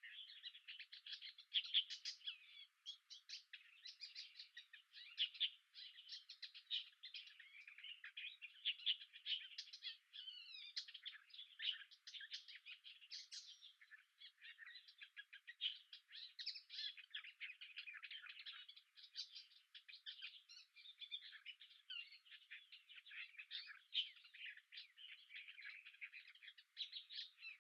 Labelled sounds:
Thick-billed Warbler (Arundinax aedon)
- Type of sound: subsong